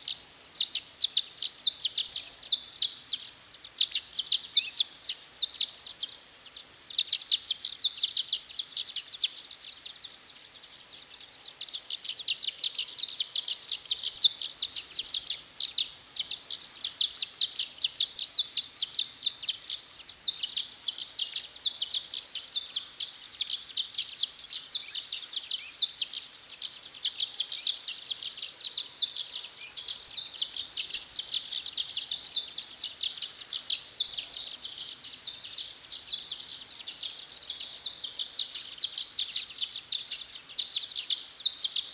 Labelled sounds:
Violet-green Swallow (Tachycineta thalassina)
- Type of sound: song